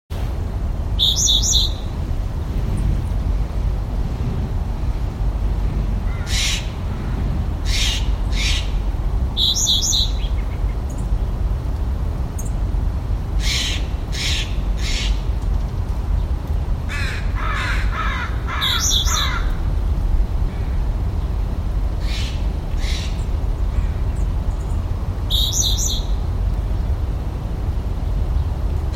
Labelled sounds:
Spotted Towhee (Pipilo maculatus)
- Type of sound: song
- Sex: male
- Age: adult
- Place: Seattle, King County, Washington, United States
- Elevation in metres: 110
- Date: 2021-03-08 08:14
- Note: Recorded with Voice Record Pro on iPhone7, normalized to -3dB and converted to mp3. Beginning and end trimmed to remove noises by the recordist but otherwise no modifications. Bird (black hood) was singing from just under the canopy of a 20-foot tall deciduous tree